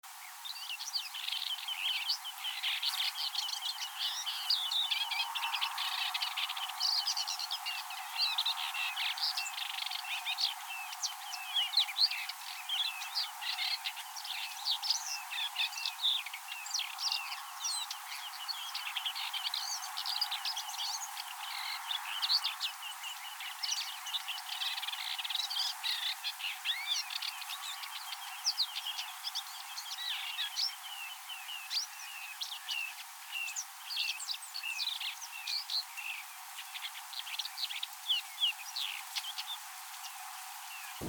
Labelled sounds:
Sykes's Warbler (Iduna rama)
- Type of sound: subsong
- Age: adult
- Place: Kazaly District, Kyzylorda Province, Kazakhstan
- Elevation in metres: 90
- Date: 2014-05-16 05:30